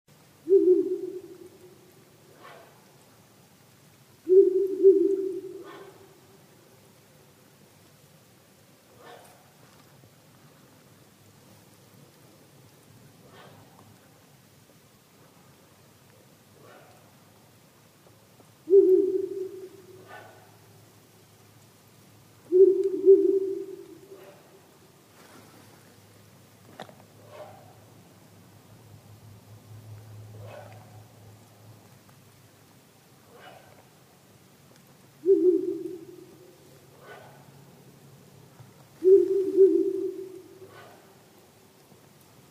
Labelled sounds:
Ural Owl (Strix uralensis)
- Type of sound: song
- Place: Hökbo, Västmanland, Sweden
- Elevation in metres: 50
- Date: 2011-04-01 23:15
- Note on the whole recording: Male singing and female making barking sound. Same female as on XC76896. After playback of male song